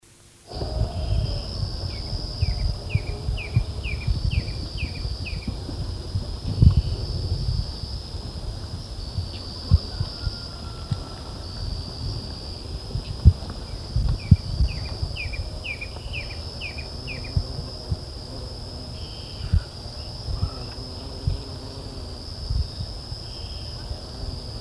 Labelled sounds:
Stripe-chested Antwren (Myrmotherula longicauda)
- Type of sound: call, song
- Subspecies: pseudoaustralis
- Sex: male
- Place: Morona-Santiago: 2 km E San Luis de Ininkis, Ecuador
- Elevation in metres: 890
- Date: 2002-08-13 11:50